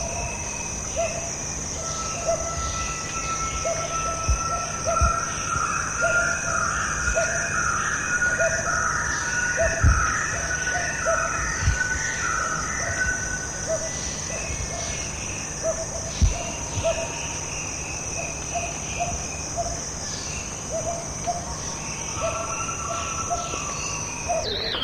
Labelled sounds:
White-crowned Hornbill (Berenicornis comatus)